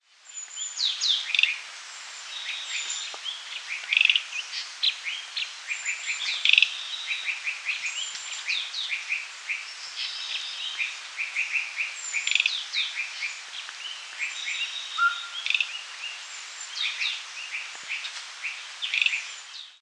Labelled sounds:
Slaty-backed Flycatcher (Ficedula erithacus)
- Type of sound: call
- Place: Kanpetlet, Mindat, Chin, Myanmar
- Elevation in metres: 600
- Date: 2012-12-08 10:30